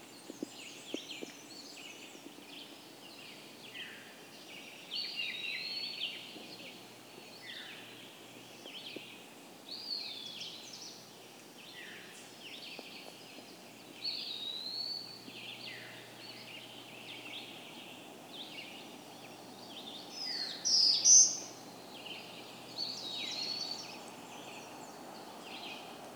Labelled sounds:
Black-throated Blue Warbler (Setophaga caerulescens)